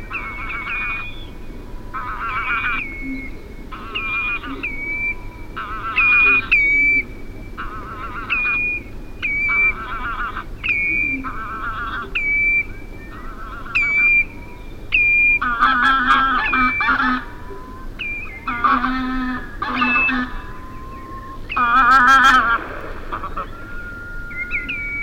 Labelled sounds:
Common Greenshank (Tringa nebularia)
- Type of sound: call